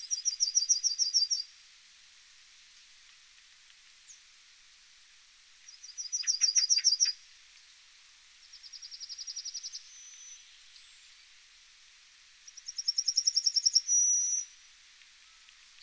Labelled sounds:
Yellowhammer (Emberiza citrinella)
- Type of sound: song